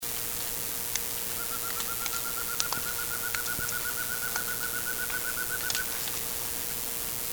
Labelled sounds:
Barred Antthrush (Chamaeza mollissima)
- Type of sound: song
- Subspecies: mollissima
- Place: Napo: Valle Hermosa, Hacienda Aragón, Ecuador
- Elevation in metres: 2235
- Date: 1993-10-12